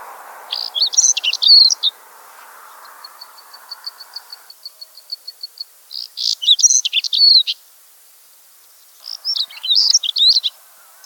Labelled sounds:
African Stonechat (Saxicola torquatus)
- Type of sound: song
- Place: Potchefstroom, Southern DC, North West, South Africa
- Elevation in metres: 1300
- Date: 2018-10-27 09:00
- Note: Passing car sounds reduced. On telephone wires